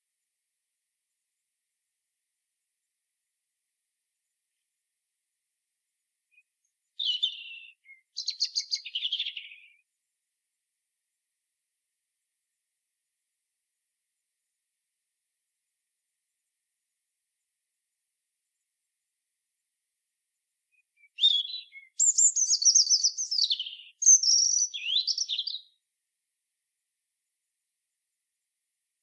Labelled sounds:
European Robin (Erithacus rubecula)
- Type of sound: song